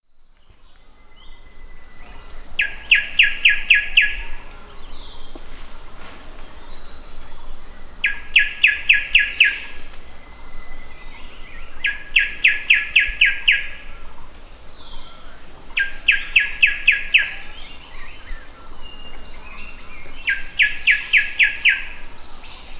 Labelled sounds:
Pin-striped Tit-Babbler (Mixornis gularis)
- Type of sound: song
- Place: Phanoenthung, Kaengkrachan NP, Thailand
- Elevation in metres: 900
- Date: 2014-04-20 07:45